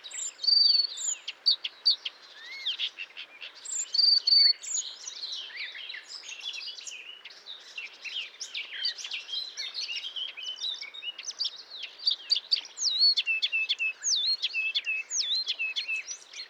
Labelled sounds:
Blyth's Reed Warbler (Acrocephalus dumetorum)
- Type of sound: song